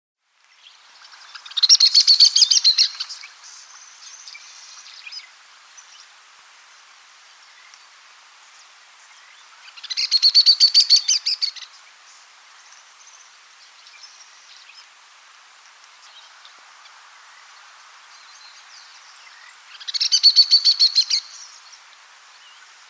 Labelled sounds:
Crag Chilia (Ochetorhynchus melanurus)
- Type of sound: song
- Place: below Farellones, Region Metropolitana, Chile
- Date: 2003-10-14